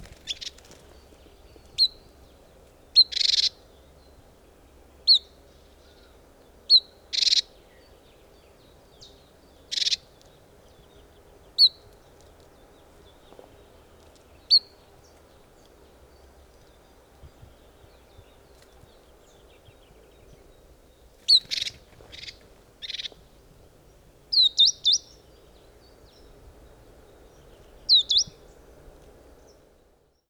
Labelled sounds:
Coal Tit (Periparus ater)
- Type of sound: call
- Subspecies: atlas
- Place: Oukaimeden, Morocco
- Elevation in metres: 2400
- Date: 2014-02-18 11:40